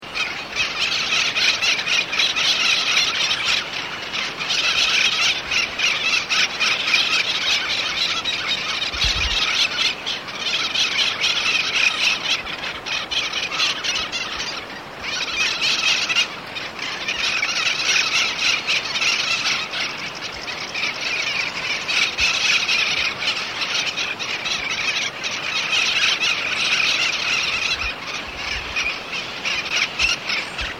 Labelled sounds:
Mitred Parakeet (Psittacara mitratus)
- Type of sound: call
- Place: Tambo, near Comarapa, Santa Cruz, Bolivia
- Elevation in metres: 1700
- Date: 1999-05-13 17:44
- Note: Hundreds of birds flying to roost